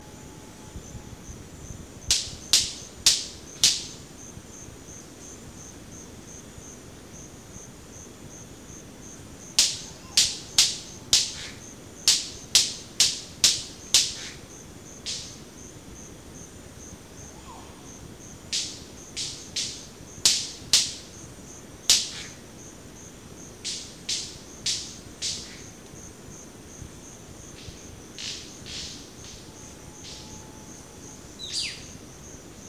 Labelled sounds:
White-collared Manakin (Manacus candei)
- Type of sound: wing snapping
- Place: La Selva CR, Heredia 0 -, Costa Rica
- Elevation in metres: 200
- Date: 1991-12-25 08:00